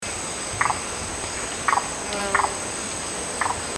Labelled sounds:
Pearly-breasted Cuckoo (Coccyzus euleri)
- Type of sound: call
- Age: adult
- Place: Novo Airão, State of Amazonas, Brazil
- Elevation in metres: 60
- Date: 2020-07-22 07:00